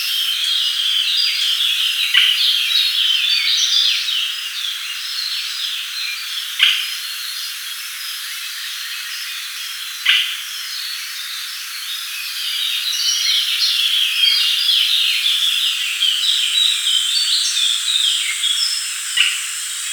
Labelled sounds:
African Goshawk (Accipiter tachiro)
- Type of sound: call